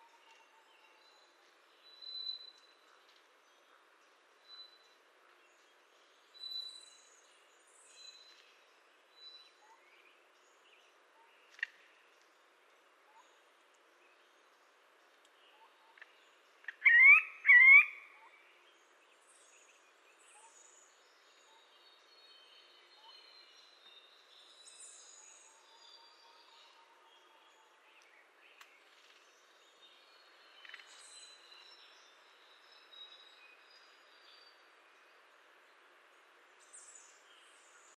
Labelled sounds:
Ruddy Foliage-gleaner (Clibanornis rubiginosus)
- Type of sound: call